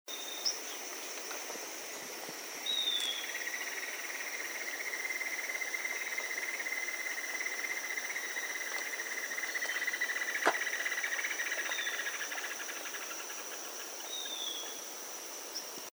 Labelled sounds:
Plain-brown Woodcreeper (Dendrocincla fuliginosa)
- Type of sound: song
- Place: 2.7km E Alto Tambo, Esmeraldas, Ecuador
- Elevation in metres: 890
- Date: 1997-07-28 07:45
- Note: Natural song (unseen) in humid submontane forest